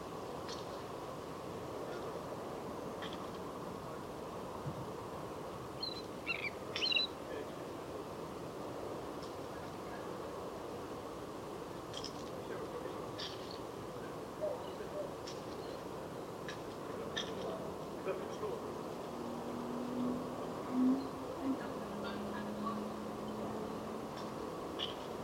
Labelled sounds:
Sandwich Tern (Thalasseus sandvicensis)
- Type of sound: call, flight call, nocturnal flight call
- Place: Great Britain (near Meppershall), Central Bedfordshire, England, United Kingdom
- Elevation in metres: 70
- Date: 2020-09-18 21:25
- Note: Recorder runs all night in garden. No modification to recording but 300Hz low-cut filter set